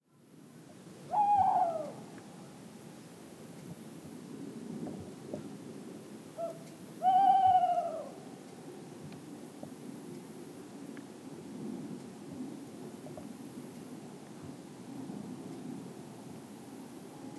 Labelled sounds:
Tawny Owl (Strix aluco)
- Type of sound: song
- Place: Cordes-sur-Ciel, Tarn, Occitanie, France
- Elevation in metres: 260
- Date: 2019-10-21 21:00
- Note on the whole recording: Same bird as XC503448. High-pass filtered (400Hz, 6dB)